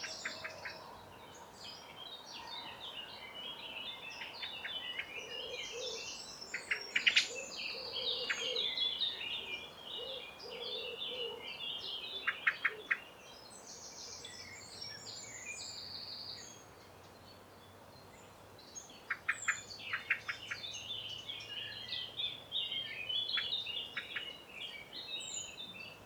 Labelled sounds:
Common Wood Pigeon (Columba palumbus)
- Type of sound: song